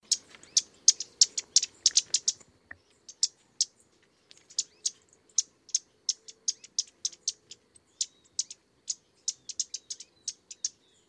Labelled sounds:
Black-crested Warbler (Myiothlypis nigrocristata)
- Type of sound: call
- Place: Zamora-Chinchipe: Tapichalaca reserve, Ecuador
- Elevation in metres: 2500
- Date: 2015-07-17 08:30